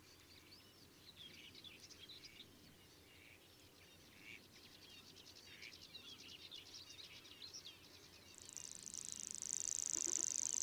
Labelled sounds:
Common Grasshopper Warbler (Locustella naevia)
- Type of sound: song